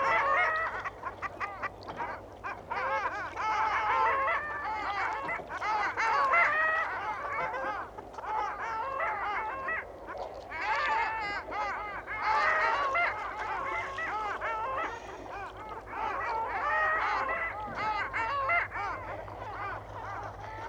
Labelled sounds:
Long-tailed Duck (Clangula hyemalis)
- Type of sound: song